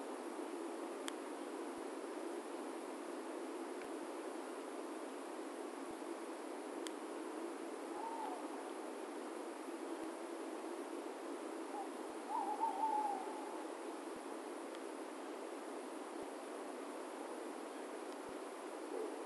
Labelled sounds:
Tawny Owl (Strix aluco)